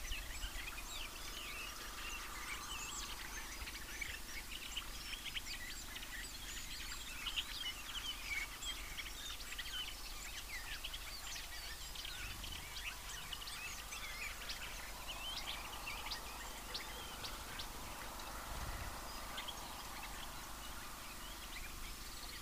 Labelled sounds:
Redwing (Turdus iliacus)